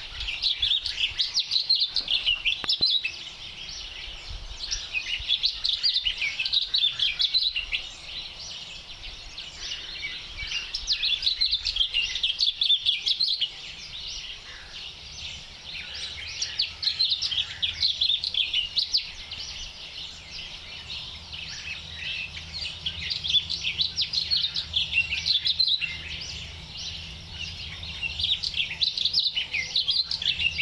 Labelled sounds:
Orange River White-eye (Zosterops pallidus)
- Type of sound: song